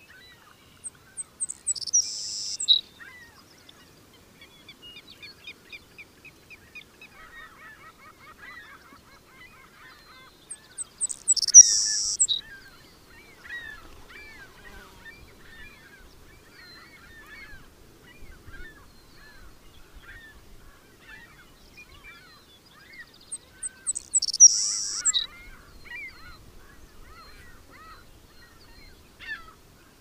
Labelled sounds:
Savannah Sparrow (Passerculus sandwichensis)
- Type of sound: song